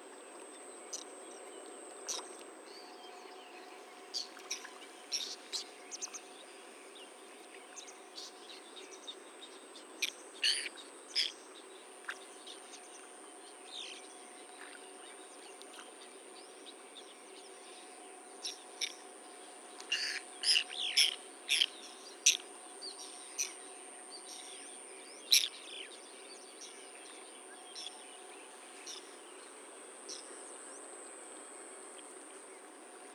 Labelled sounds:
Whiskered Tern (Chlidonias hybrida)
- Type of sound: flight call